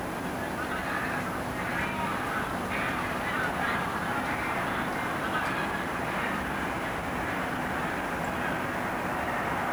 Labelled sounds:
Tundra Bean Goose (Anser serrirostris)
- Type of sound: nocturnal flight call
- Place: Dunkerque, Nord, Hauts-de-France, France
- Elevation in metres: 10
- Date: 2022-11-13 22:26